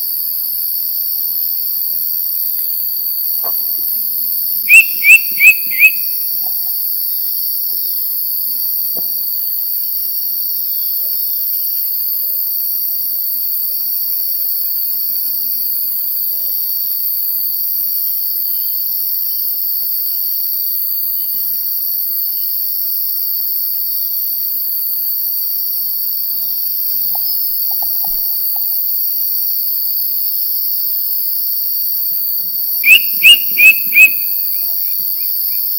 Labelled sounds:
Rusty-breasted Nunlet (Nonnula rubecula)
- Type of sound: song